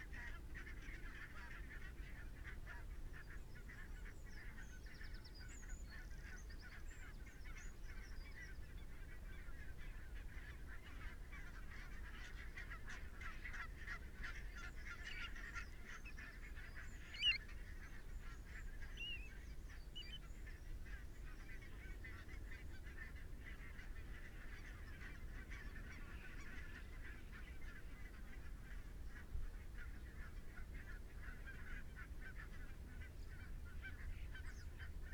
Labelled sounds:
Barnacle Goose (Branta leucopsis)